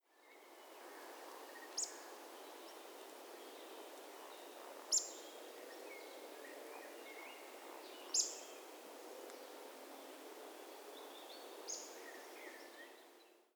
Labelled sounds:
Eurasian Woodcock (Scolopax rusticola)
- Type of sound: song
- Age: adult
- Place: Gmina Wyry (near Wyry), mikołowski, śląskie, Poland
- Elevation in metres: 260
- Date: 2020-05-23 20:38